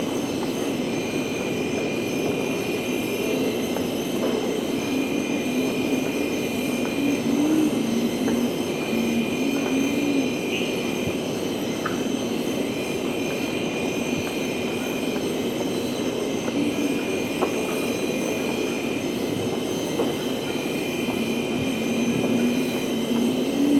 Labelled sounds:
Nocturnal Curassow (Nothocrax urumutum)
- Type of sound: song
- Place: Gareno Lodge, Napo, Ecuador
- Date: 2006-02-17 18:30
- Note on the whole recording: ID certainty 100%. (Archiv. tape 193 side A track 14 seq. B)